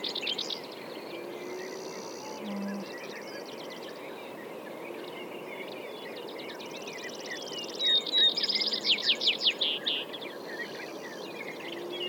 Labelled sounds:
Vesper Sparrow (Pooecetes gramineus)
- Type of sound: song